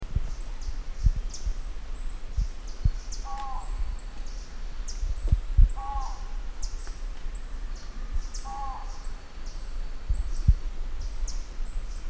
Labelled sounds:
Broad-billed Motmot (Electron platyrhynchum)
- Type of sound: call
- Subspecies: chlorophrys
- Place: Serra dos Caiabis, Alta Floresta - MT, Brazil
- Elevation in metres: 330
- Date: 2006-07-15 05:49